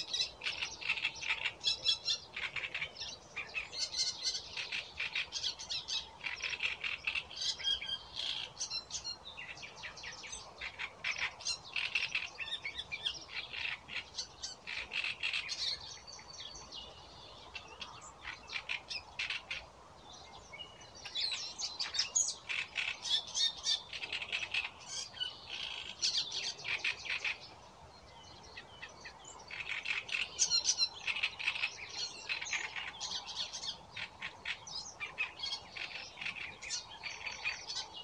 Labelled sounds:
Great Reed Warbler (Acrocephalus arundinaceus)
- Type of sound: song